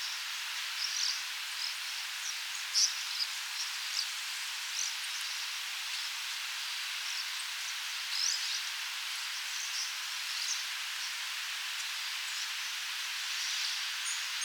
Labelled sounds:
Pale-footed Swallow (Orochelidon flavipes)